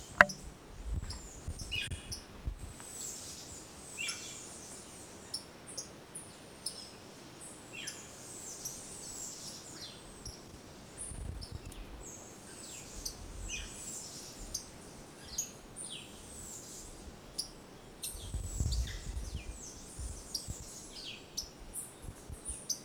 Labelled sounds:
Brown Trembler (Cinclocerthia ruficauda)
- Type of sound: call
- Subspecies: tremula
- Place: Saba, Netherlands
- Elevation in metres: 500
- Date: 2013-02-18 07:45
- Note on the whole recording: No editing other than to remove 2 min, 35 sec from beginning of original. Calls very short, less than 1 second each and heard from beginning of recording Short, hard, dry "pip" calls given, initially quite reminiscent of North American Myrtle Warbler as the bird approached from a distance (not recorded at distance), then notably distinct and somewhat metallic as it grew closer. Three individuals were present, with two close by and one approximately 75 feet away. The only bird calling of the 3 was on this cut, calling from between 15 to as close as 8 feet away as it foraged within the clustered drooping catkins at the tips of the boughs of a large Cecropia sp, moving from tip to tip, occasionally relocating farther within the tree to a thicker branch between foraging bouts, then perching perpendicularly on the branch and "trembling". Location was just west of first heavily forested "gut" to the west of the Sandy Cruz trail head at Hell's Gate (now Zion's Hill)- this portion of the trail very twisting with deep narrow ravines. Songs of multiple Pearly-eyed Thrasher and Bananaquit that were ever present at most locations where recordings made this day, somewhat reduced the quality. Resident